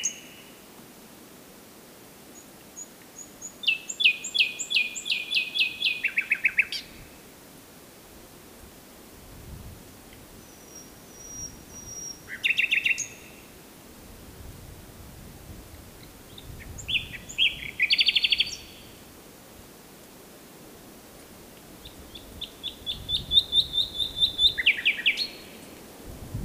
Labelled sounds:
Common Nightingale (Luscinia megarhynchos)
- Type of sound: song